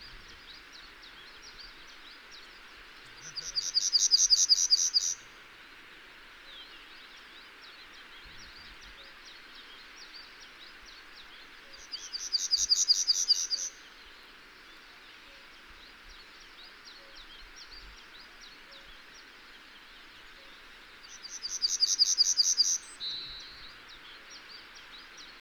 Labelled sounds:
Pine Bunting (Emberiza leucocephalos)
- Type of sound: song